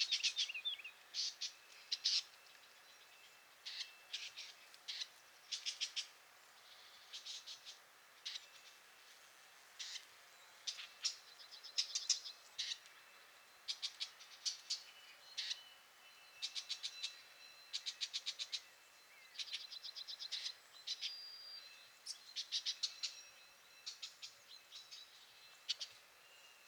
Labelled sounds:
Red-backed Shrike (Lanius collurio)